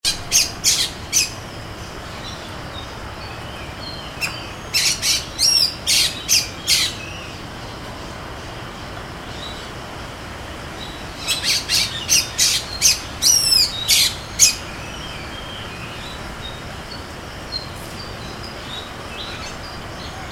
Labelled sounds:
Streak-breasted Bulbul (Hypsipetes siquijorensis)
- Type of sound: call
- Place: Siquijor, Philippines
- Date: 2009-01-05
- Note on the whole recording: Birds calling from trees